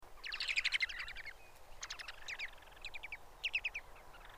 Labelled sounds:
Short-billed Dowitcher (Limnodromus griseus)
- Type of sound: call
- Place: Delmarva Peninsula (near Chincoteague), Accomack County, Virginia, United States
- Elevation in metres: 0
- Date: 2021-05-07 08:23